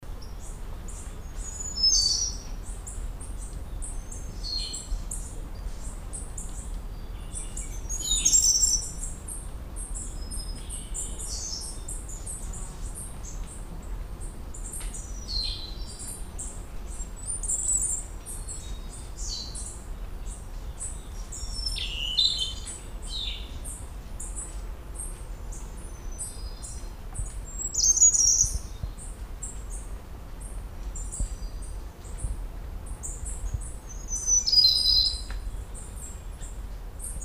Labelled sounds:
Black-billed Nightingale-Thrush (Catharus gracilirostris)
- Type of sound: song
- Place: Volcan Poas NP, Costa Rica
- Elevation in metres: 2400
- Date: 2012-04-24